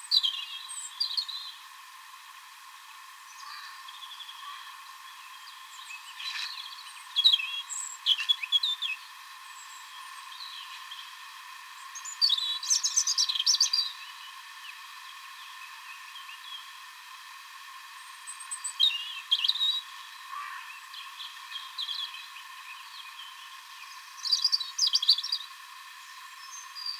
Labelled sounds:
European Robin (Erithacus rubecula)
- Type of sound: song